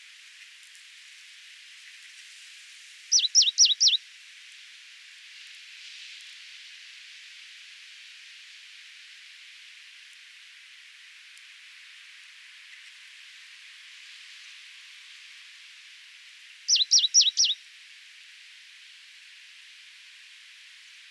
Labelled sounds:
Dusky Warbler (Phylloscopus fuscatus)
- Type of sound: song